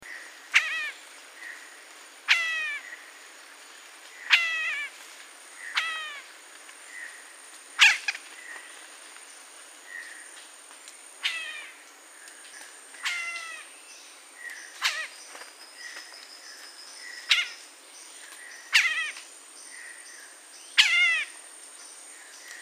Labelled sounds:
Amazonian Barred Woodcreeper (Dendrocolaptes certhia)
- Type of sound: call
- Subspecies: concolor
- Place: Cristalino Jungle Lodge, MT, Brazil
- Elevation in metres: 250
- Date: 2009-10-17 10:40
- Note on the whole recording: multiple call types from a bird at a small antswarm